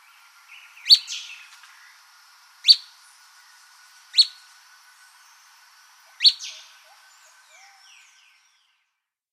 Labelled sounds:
Olivaceous Woodcreeper (Sittasomus griseicapillus)
- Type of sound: call
- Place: Itatiaia National Park - Três Picos trail, Brazil
- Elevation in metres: 1700
- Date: 2015-10-07 10:00